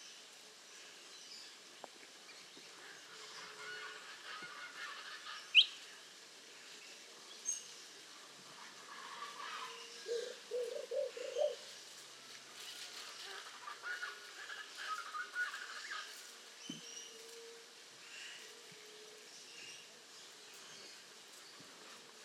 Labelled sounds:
Russet-crowned Motmot (Momotus mexicanus)
- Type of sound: call